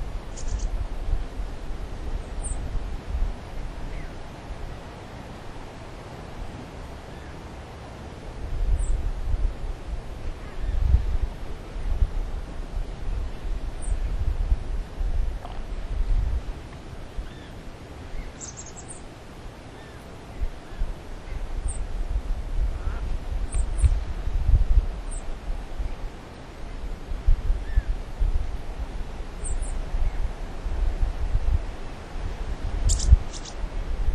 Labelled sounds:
Chestnut-backed Chickadee (Poecile rufescens)
- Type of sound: call